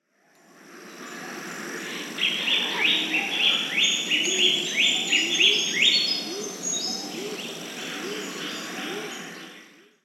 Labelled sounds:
Macleay's Honeyeater (Xanthotis macleayanus)
- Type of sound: song
- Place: Tully Falls National Park, Queensland, Australia
- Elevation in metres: 850
- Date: 2017-01-23 08:30